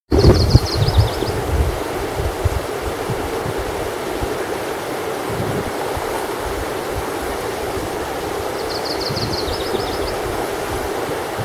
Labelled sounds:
Virginia's Warbler (Leiothlypis virginiae)
- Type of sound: song
- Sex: male
- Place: Canyon Creek Fish Hatchery, Gila County, Arizona, United States
- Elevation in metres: 2000
- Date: 2015-04-11 12:00
- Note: Amplification used in Audacity, removal of some segments with clunky background noise between the two song bouts